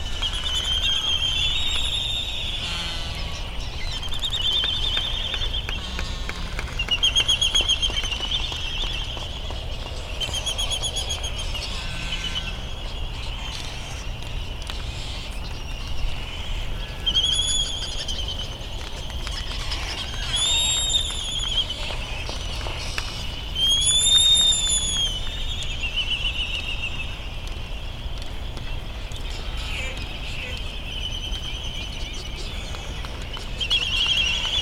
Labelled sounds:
Laysan Albatross (Phoebastria immutabilis)